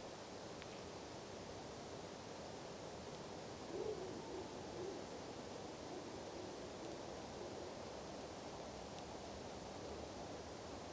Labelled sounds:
Water Rail (Rallus aquaticus)
- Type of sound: nocturnal flight call